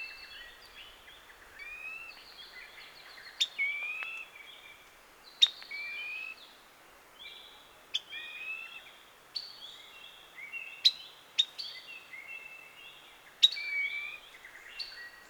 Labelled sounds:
Streaked Wren-Babbler (Gypsophila brevicaudata)
- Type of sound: alarm call